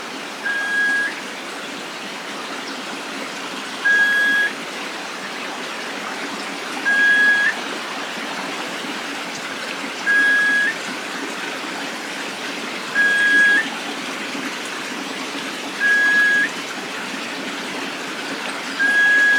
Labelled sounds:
Bicolored Antpitta (Grallaria rufocinerea)
- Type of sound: song
- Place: El Silencio-El Rancho, Cañón del Combeima, Ibagué, Tolima, Colombia
- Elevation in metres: 3000
- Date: 2020-07-19 15:00